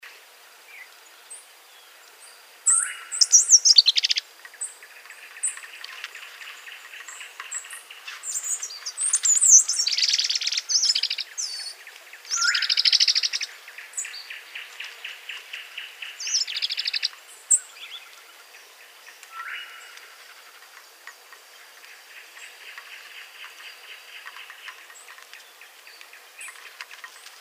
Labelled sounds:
White-headed Brushfinch (Atlapetes albiceps)
- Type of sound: call
- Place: Quebrada Frejolillo, Lambayeque, Peru
- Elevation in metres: 600
- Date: 2010-01-10 07:30
- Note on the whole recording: pair excitement calls and alarm calls